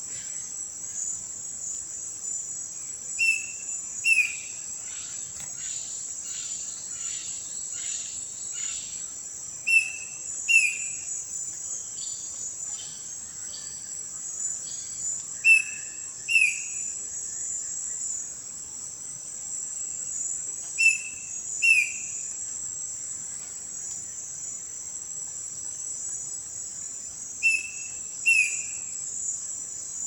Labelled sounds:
Chestnut-backed Antbird (Poliocrania exsul)
- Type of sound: song